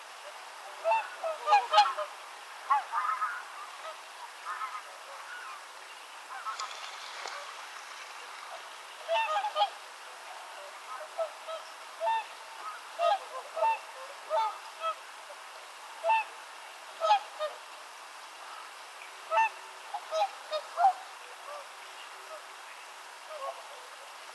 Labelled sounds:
Whooper Swan (Cygnus cygnus)